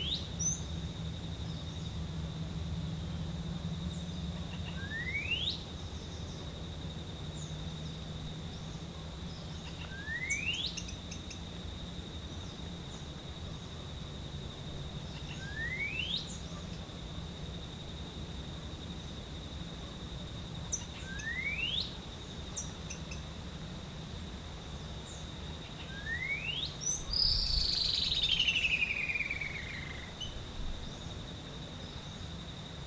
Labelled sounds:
Black-winged Saltator (Saltator atripennis)
- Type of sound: song